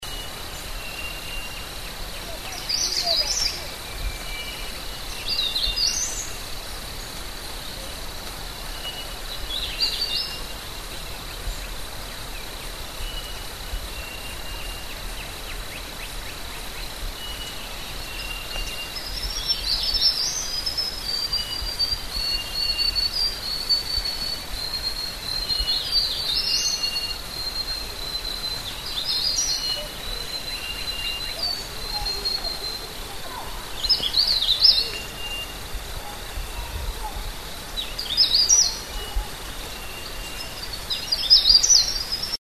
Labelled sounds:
Island Leaf Warbler (Phylloscopus poliocephalus)
- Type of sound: song
- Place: Syoubri, Arfak Mountains, Papua, Indonesia
- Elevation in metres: 1500
- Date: 2008-08-18